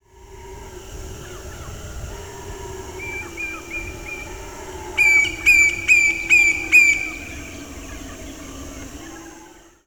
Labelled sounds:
Ringed Woodpecker (Celeus torquatus)
- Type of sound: song
- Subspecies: torquatus
- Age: adult
- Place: Manaus. INPA tower on ZF-2, Brazil
- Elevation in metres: 110
- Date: 2020-03-08 07:30